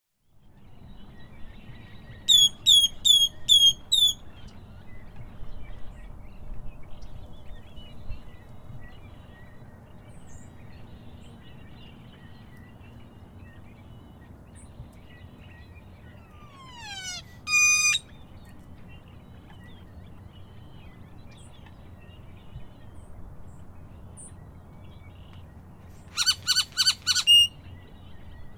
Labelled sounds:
Great-tailed Grackle (Quiscalus mexicanus)
- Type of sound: song
- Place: Tucson, Pima County, Arizona, United States
- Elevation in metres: 700
- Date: 2021-02-08 10:45